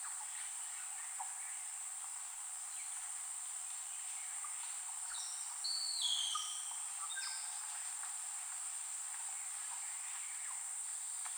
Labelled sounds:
Band-tailed Oropendola (Cacicus latirostris)
- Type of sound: song